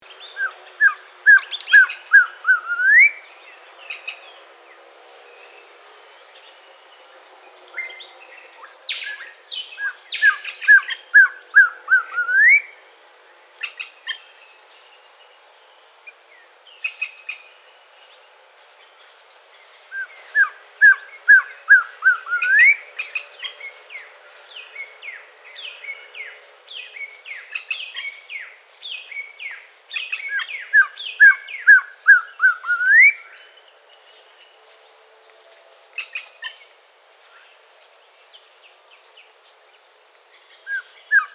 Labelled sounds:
Watkins's Antpitta (Grallaria watkinsi)
- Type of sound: song
- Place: Jorupe reserve, east of Macará, Loja, Ecuador
- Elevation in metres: 600
- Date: 2007-12-17 12:10